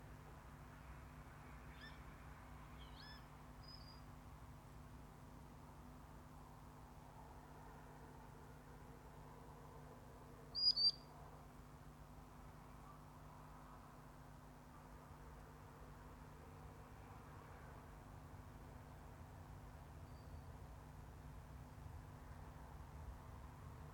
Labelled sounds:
Common Sandpiper (Actitis hypoleucos)
- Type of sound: nocturnal flight call
- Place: Jarrow, County Durham, Great Britain, United Kingdom
- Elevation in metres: 30
- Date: 2022-05-02 00:11
- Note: Repeated double note, rather than usual nocturnal flight call